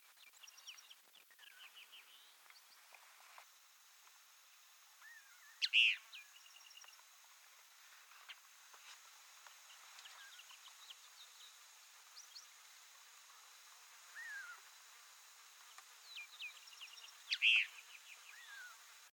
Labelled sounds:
Cassin's Kingbird (Tyrannus vociferans)
- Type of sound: call